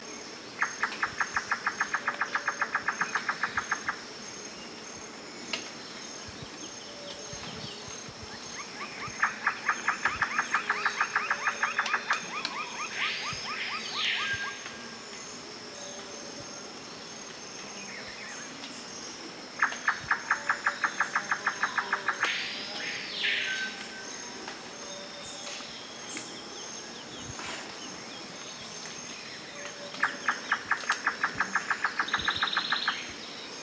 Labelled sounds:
Great Antshrike (Taraba major)
- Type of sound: call
- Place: Rio Grande area, Bolivar, Venezuela
- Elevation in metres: 100
- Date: 2002-07-23 06:00
- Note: ID certainty 100%. (Archiv. tape 151 side A track 9 seq. A)